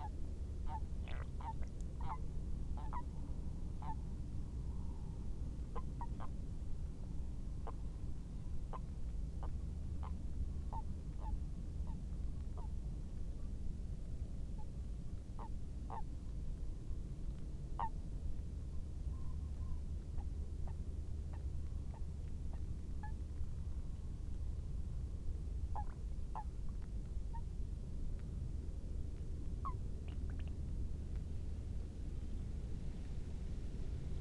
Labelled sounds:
Common Toad (Bufo bufo)
- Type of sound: advertisement call